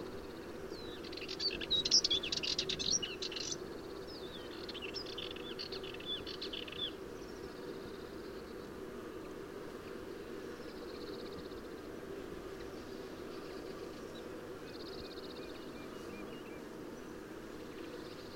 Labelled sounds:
Sardinian Warbler (Curruca melanocephala)
- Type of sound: song